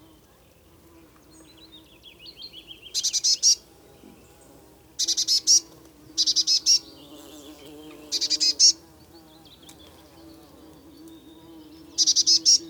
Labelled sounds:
Eurasian Blue Tit (Cyanistes caeruleus)
- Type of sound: song